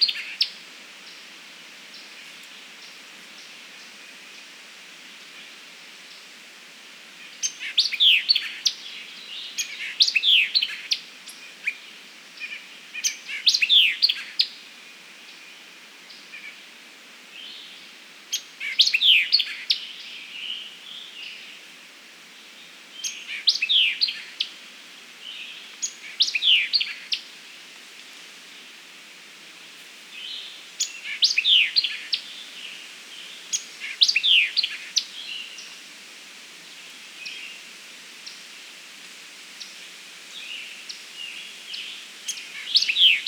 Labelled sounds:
White-eyed Vireo (Vireo griseus)